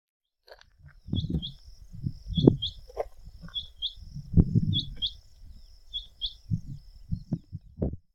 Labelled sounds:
Rain Quail (Coturnix coromandelica)
- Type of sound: song
- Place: Bhadbhid, Bhavnagar, Gujarat, India
- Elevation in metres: 10
- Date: 2021-07-10 07:00